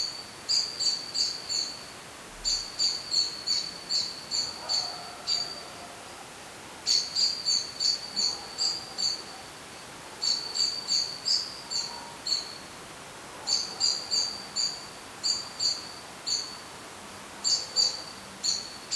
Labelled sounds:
Common Blackbird (Turdus merula)
- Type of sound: alarm call